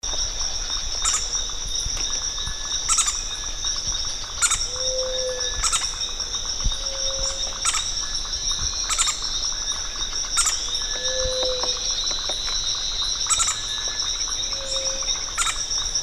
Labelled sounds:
Crimson-crested Woodpecker (Campephilus melanoleucos)
- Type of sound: call
- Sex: male
- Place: Porto Velho, Rondônia, Brazil
- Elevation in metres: 100
- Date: 2011-10-11 07:30